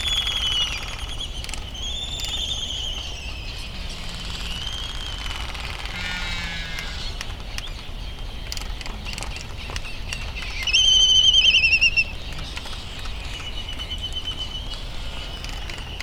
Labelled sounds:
Laysan Albatross (Phoebastria immutabilis)